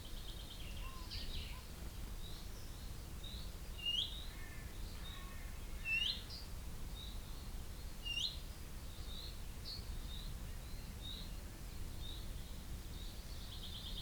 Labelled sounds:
Willow Warbler (Phylloscopus trochilus)
- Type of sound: call